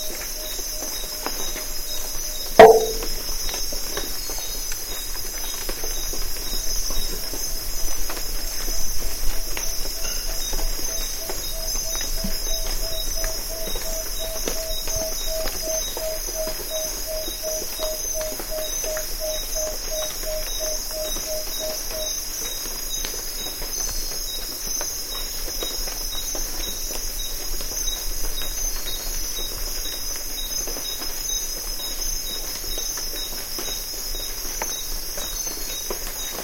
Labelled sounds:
Tawny-bellied Screech Owl (Megascops watsonii)
- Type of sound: song